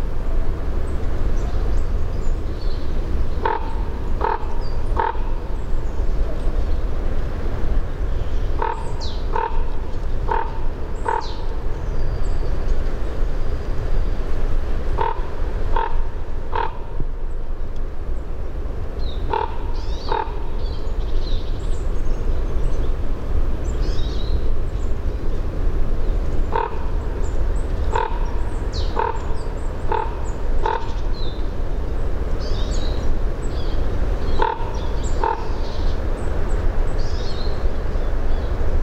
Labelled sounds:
Northern Raven (Corvus corax)
- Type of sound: call